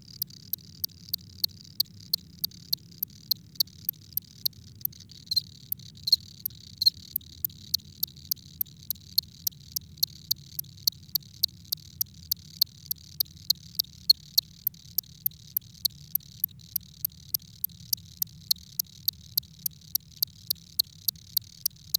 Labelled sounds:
Field Cricket (Gryllus campestris)
- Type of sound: courtship song